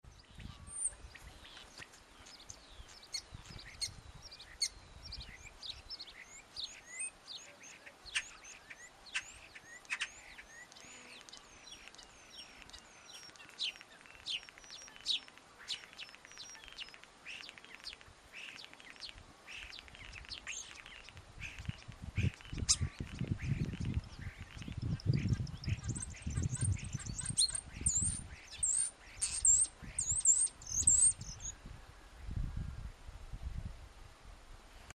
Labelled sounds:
Common Starling (Sturnus vulgaris)
- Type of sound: song
- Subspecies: vulgaris
- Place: Toky, Pidvolochys'kyi district, Ternopil's'ka oblast, Ukraine
- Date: 2017-04-17 12:44